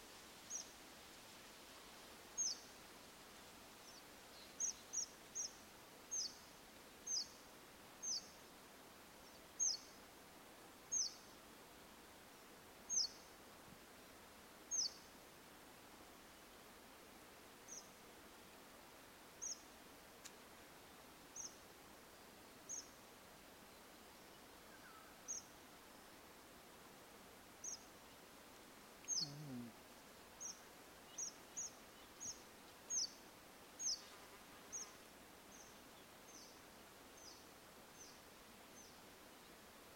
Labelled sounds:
Red Avadavat (Amandava amandava)
- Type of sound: call